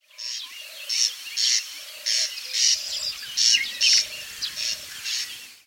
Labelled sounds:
Corn Crake (Crex crex)
- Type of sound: song
- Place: Tokaj hills, Hungary
- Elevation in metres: 160
- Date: 2010-05-12 10:00